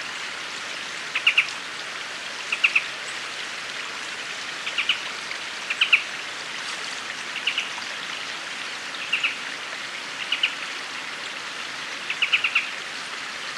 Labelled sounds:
Ochre-flanked Tapaculo (Eugralla paradoxa)